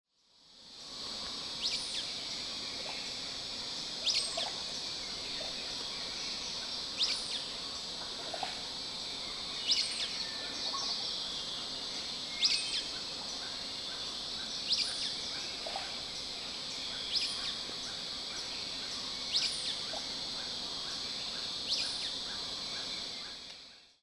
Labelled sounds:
Sulphur-bellied Flycatcher (Myiodynastes luteiventris)
- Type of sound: call
- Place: Montaña La Estrechura o Crudeza, Guata, Olancho, Honduras
- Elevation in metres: 1400
- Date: 2013-05-04 06:00